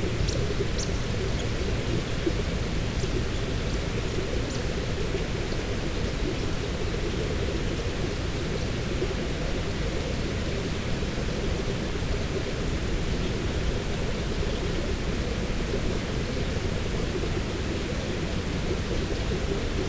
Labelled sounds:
Eurasian Woodcock (Scolopax rusticola)